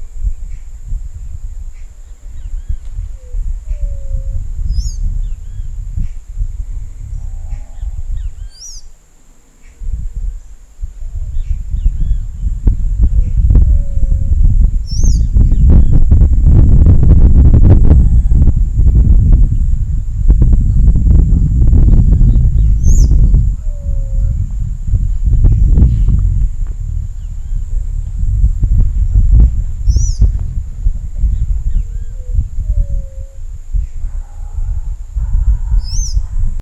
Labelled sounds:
Sayaca Tanager (Thraupis sayaca)
- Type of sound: call